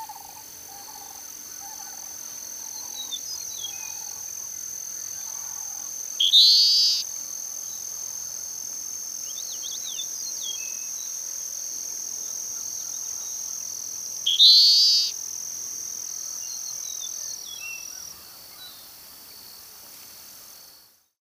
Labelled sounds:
Seaside Sparrow (Ammospiza maritima)
- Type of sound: song